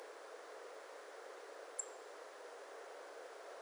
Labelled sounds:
Song Thrush (Turdus philomelos)
- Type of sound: flight call, nocturnal flight call
- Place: Arrondissement de Caen (near Feuguerolles-Bully), Calvados, Normandie, France
- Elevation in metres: 60
- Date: 2024-03-03 03:54